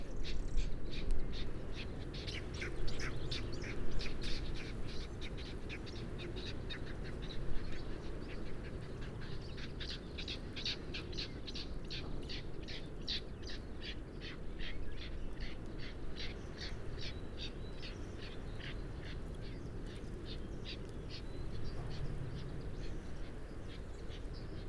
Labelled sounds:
Red-legged Partridge (Alectoris rufa)
- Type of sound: call
- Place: Ryedale District (near West Lutton), North Yorkshire, England, United Kingdom
- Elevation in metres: 100
- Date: 2016-04-06 07:17
- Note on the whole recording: Red-legged partridge territorial call ... not filtered ... parabolic ...windy